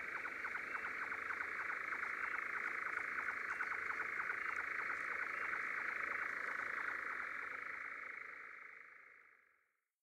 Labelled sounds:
European Nightjar (Caprimulgus europaeus)
- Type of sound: song